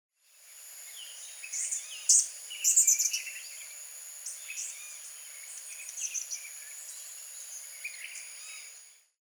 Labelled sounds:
Buff-bellied Hummingbird (Amazilia yucatanensis)
- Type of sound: flight call
- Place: Sabal Palm Sanctuary, Cameron, Texas, United States
- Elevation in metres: 10
- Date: 2011-06-24 16:35